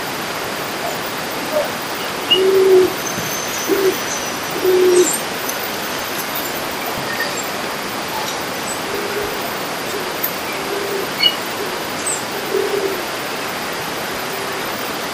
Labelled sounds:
Scaled Pigeon (Patagioenas speciosa)
- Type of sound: song
- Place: Setor Samambaia, mata seca, perto da UFG-Agronomia, Goiânia-Goiás, Brazil
- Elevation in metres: 750
- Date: 2019-09-18 16:42